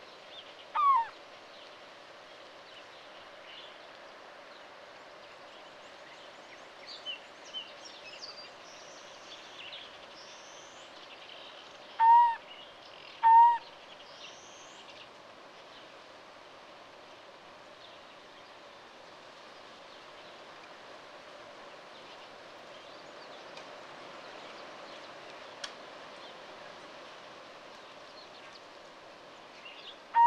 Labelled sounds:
Vieillot's Barbet (Lybius vieilloti)
- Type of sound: call
- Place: Tujering, Gambia
- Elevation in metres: 20
- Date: 2018-06-19 16:00